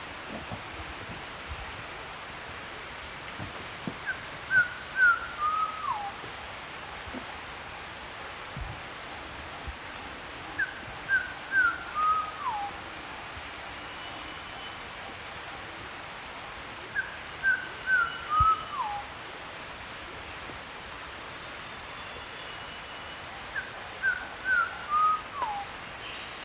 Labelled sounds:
Hooded Pitohui (Pitohui dichrous)
- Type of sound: song